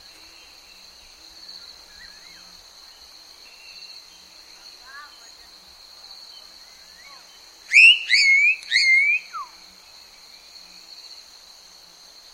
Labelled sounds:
Piping Crow (Corvus typicus)